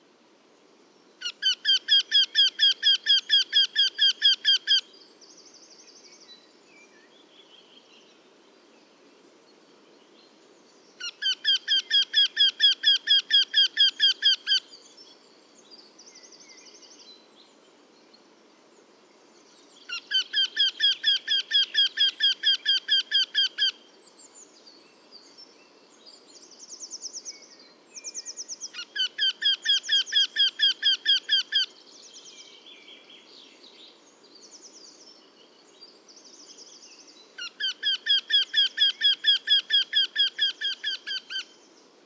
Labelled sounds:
Eurasian Wryneck (Jynx torquilla)
- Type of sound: song
- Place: Baggböle, Umeå, Västerbottens län, Sweden
- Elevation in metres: 10
- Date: 2018-05-08 07:00